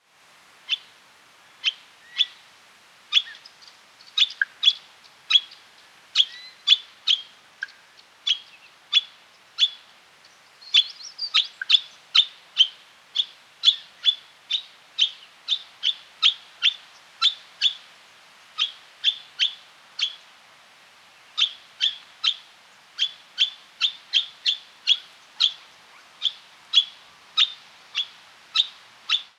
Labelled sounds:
Grey-fronted Honeyeater (Ptilotula plumula)
- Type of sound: call
- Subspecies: plumula
- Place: Mount Gibson Sanctuary, Western Australia, Australia
- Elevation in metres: 340
- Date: 2017-08-04 08:30